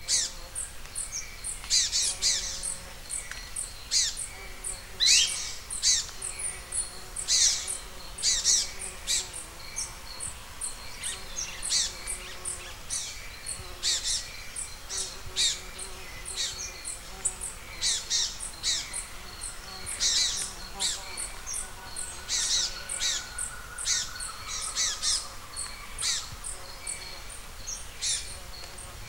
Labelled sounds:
Red-legged Honeycreeper (Cyanerpes cyaneus)